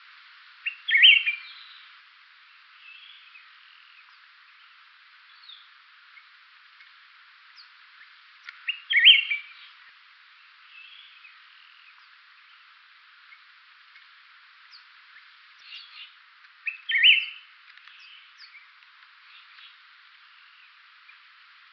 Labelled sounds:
Black-crested Bulbul (Rubigula flaviventris)
- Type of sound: call
- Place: Tambon Bang Sa-re, Amphoe Sattahip, Chang Wat Chon Buri, Thailand
- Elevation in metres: 30
- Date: 2017-02-03 10:00